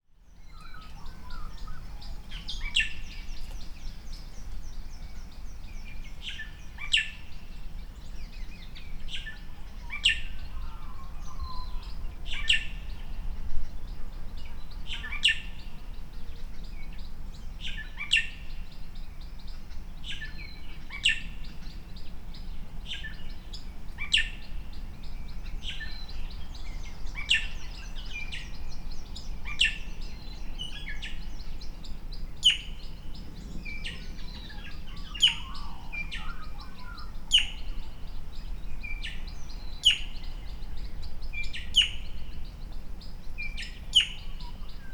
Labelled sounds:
Crescent Honeyeater (Phylidonyris pyrrhopterus)
- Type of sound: call
- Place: Deep Creek, District Council of Yankalilla, South Australia, Australia
- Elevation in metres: 180
- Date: 2019-07-28 06:00